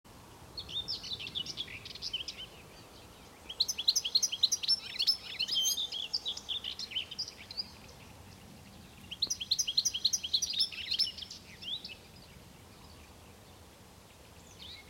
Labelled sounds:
European Goldfinch (Carduelis carduelis)
- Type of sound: song
- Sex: male
- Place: Neman, Nemanskiy rayon, Kaliningradskaya oblast', Russian Federation
- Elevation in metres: 30
- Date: 2016-06-28 07:30